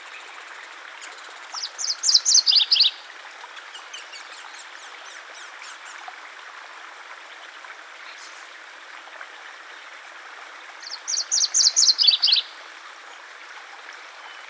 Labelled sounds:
MacGillivray's Warbler (Geothlypis tolmiei)
- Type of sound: song
- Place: Rocky Mountain National Park, CO, United States
- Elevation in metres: 2700
- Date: 2009-07-01 07:30